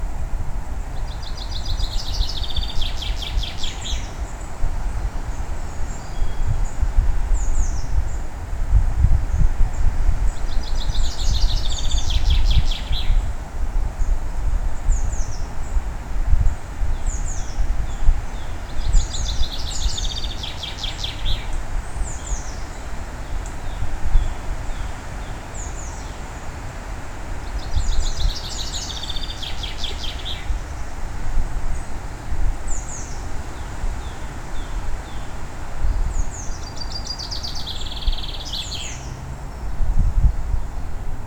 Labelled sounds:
Common Chaffinch (Fringilla coelebs)
- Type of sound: song
- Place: Bournemouth, Christchurch and Poole (near Bournemouth), Dorset, England, United Kingdom
- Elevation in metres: 0
- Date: 2024-04-05 15:00
- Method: in the hand